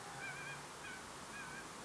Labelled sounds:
Eurasian Coot (Fulica atra)
- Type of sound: flight call
- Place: Amersfoort, Amersfoort, Utrecht, Netherlands
- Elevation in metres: 30
- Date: 2019-09-21 01:09